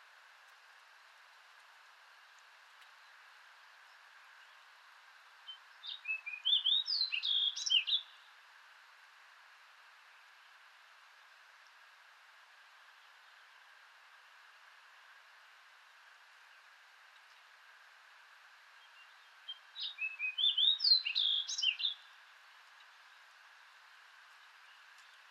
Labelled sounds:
Slate-colored Fox Sparrow (Passerella schistacea)